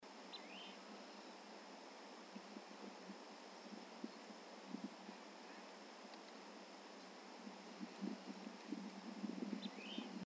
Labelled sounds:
Lesser Elaenia (Elaenia chiriquensis)
- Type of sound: call
- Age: adult
- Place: Alto Barrantes, San Ramón, Provincia de Alajuela, Costa Rica
- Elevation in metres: 1200
- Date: 2020-06-05 14:30